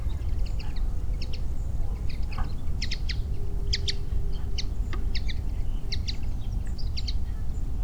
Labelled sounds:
Common Linnet (Linaria cannabina)
- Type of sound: call, flight call
- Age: adult, juvenile
- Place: Feuguerolles-Bully (Bully bourg), Calvados, Normandie, France
- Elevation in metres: 50
- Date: 2023-08-10 20:39